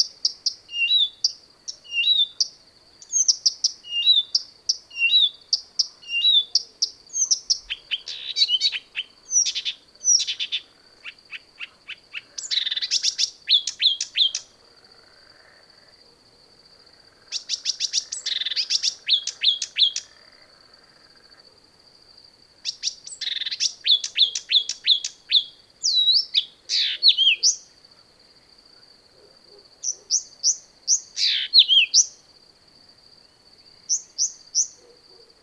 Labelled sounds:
Blyth's Reed Warbler (Acrocephalus dumetorum)
- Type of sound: song